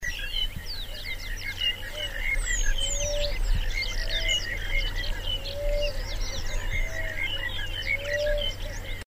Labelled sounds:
Namaqua Dove (Oena capensis)
- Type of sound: Call
- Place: Mashatu Game Reserve, Botswana
- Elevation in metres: 588
- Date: 2009-02-18 07:00